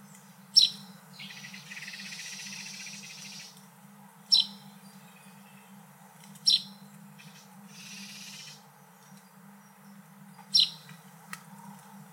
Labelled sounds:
House Sparrow (Passer domesticus)
- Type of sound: call